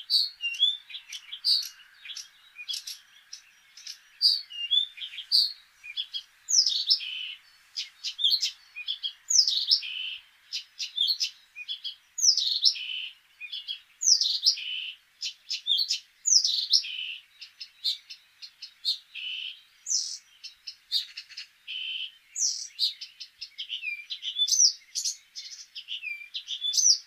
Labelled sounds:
Blyth's Reed Warbler (Acrocephalus dumetorum)
- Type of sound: song